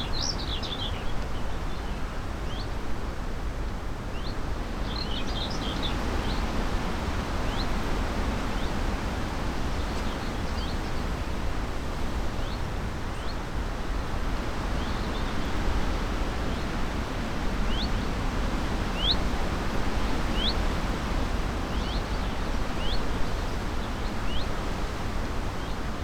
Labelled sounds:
Common Chiffchaff (Phylloscopus collybita)